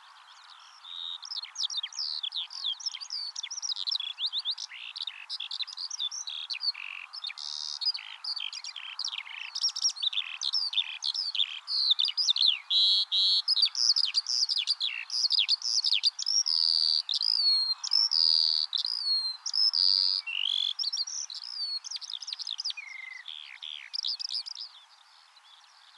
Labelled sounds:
Eurasian Skylark (Alauda arvensis)
- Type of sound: song